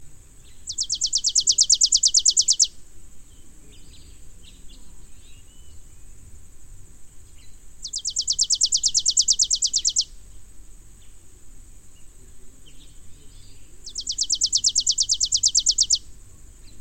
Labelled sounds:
Chipping Sparrow (Spizella passerina)
- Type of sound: song
- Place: State of Mexico, Mexico
- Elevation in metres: 1200
- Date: 2014-06-29 10:00
- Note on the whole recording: Pine oak forest habitat